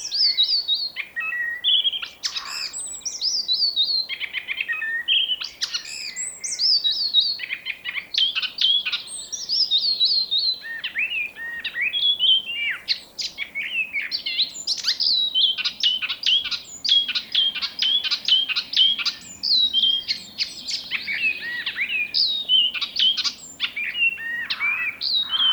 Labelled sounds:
Icterine Warbler (Hippolais icterina)
- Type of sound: song